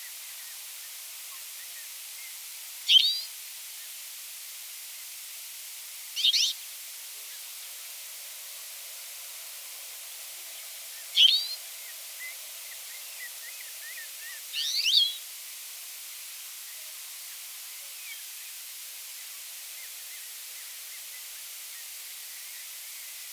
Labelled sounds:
Twite (Linaria flavirostris)